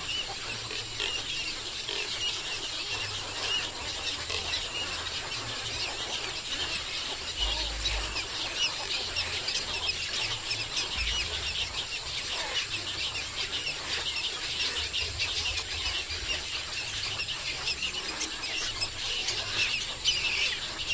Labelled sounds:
Western Cattle Egret (Bubulcus ibis)
- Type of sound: song